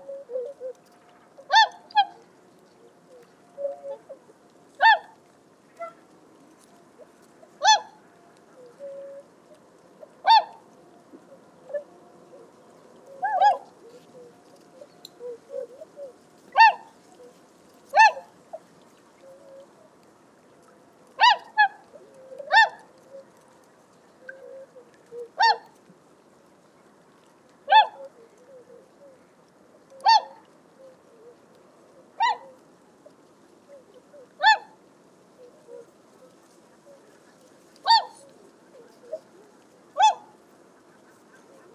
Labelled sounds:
Tundra Swan (Cygnus columbianus)
- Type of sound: alarm call